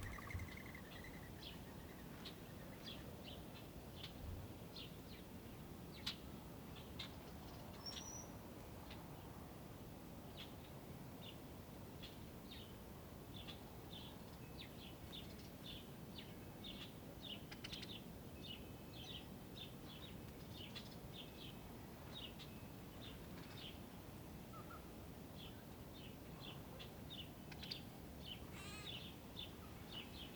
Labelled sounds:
Red-winged Blackbird (Agelaius phoeniceus)
- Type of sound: call